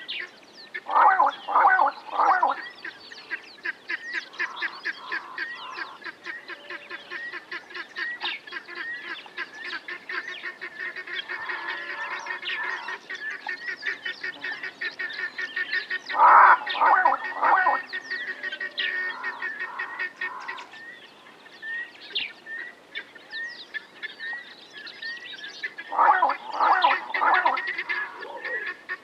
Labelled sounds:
Cape Crow (Corvus capensis)
- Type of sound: song
- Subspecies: capensis
- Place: Wakkerstroom "Lark Loop", Pixley Ka Seme Local Municipality, Eastvaal District Council, Mpumalanga, South Africa
- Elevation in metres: 1900
- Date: 2019-11-04 05:46